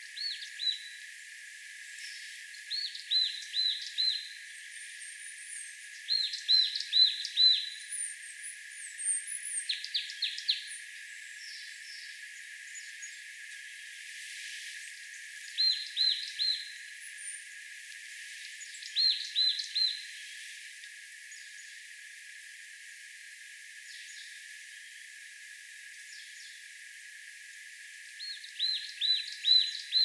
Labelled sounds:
Marsh Tit (Poecile palustris)
- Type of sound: song